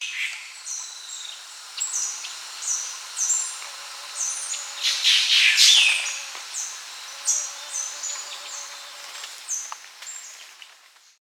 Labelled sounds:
Sulawesi Drongo (Dicrurus montanus)
- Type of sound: call
- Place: Lore Lindu National Park, Sulawesi, Indonesia
- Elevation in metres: 1900
- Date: 2009-12-06 10:30